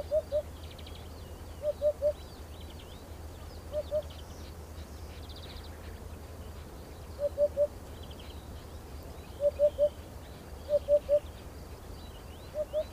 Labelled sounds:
Eurasian Hoopoe (Upupa epops)
- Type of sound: song